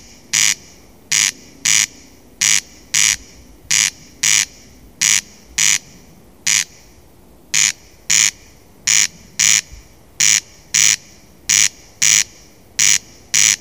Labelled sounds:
Corn Crake (Crex crex)
- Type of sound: song